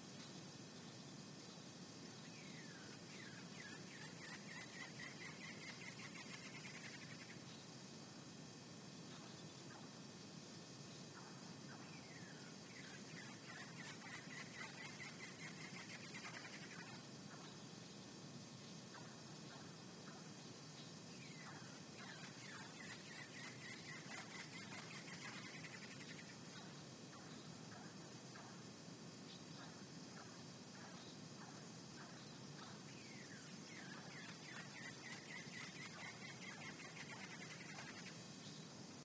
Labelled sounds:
Common Paradise Kingfisher (Tanysiptera galatea)
- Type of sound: song